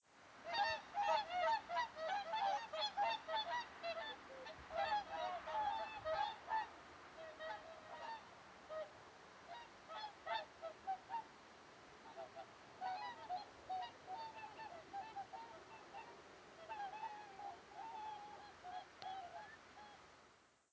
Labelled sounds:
Whooper Swan (Cygnus cygnus)
- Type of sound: flight call
- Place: Greifswald, Mecklenburg-Vorpommern, Germany
- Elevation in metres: 0
- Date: 2019-12-27 13:20